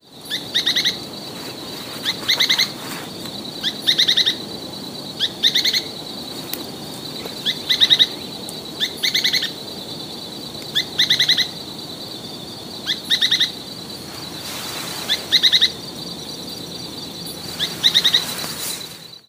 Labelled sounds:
Spix's Spinetail (Synallaxis spixi)
- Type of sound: song
- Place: Guararema, São Paulo, Brazil
- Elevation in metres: 600
- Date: 2013-08-03 09:00